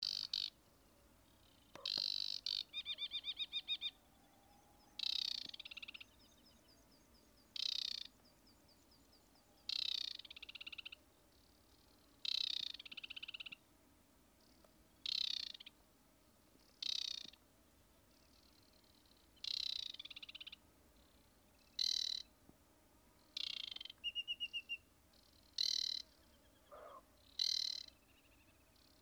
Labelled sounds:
Aquatic Warbler (Acrocephalus paludicola)
- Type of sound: song
- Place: Gmina Goniądz (near Dolistowo Nowe), moniecki, podlaskie, Poland
- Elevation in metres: 110
- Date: 2016-06-02 20:30